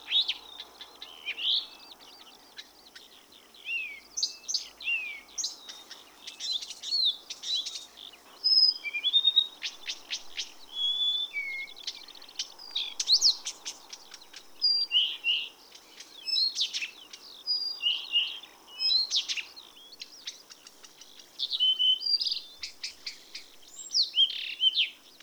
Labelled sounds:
Blyth's Reed Warbler (Acrocephalus dumetorum)